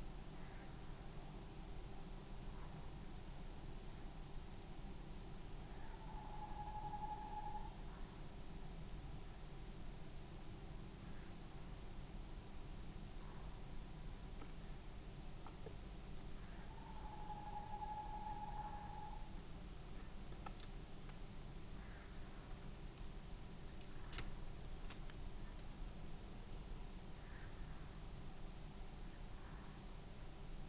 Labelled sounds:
Tawny Owl (Strix aluco)